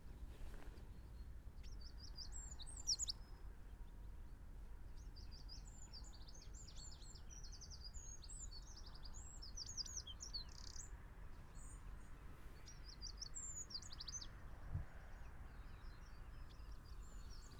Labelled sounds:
Eurasian Wren (Troglodytes troglodytes)
- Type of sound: song
- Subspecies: troglodytes
- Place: Ryedale District (near Helperthorpe), North Yorkshire, England, United Kingdom
- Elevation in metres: 80
- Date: 2024-02-13 07:40